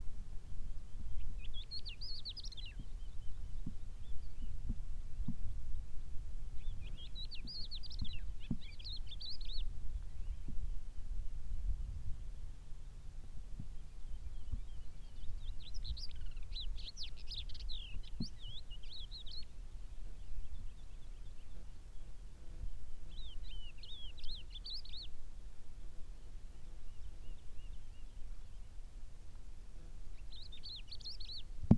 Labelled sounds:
Thekla's Lark (Galerida theklae)
- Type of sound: call, subsong
- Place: Pardieiro, Portugal
- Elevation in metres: 140
- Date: 2022-09-20 08:48